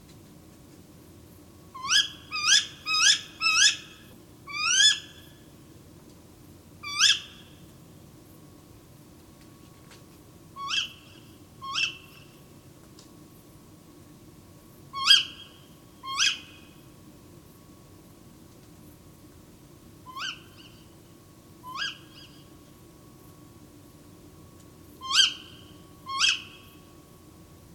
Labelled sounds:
Tawny Owl (Strix aluco)
- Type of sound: call
- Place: Coudray, Mayenne, Pays de la Loire, France
- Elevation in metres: 70
- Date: 2021-08-12 02:00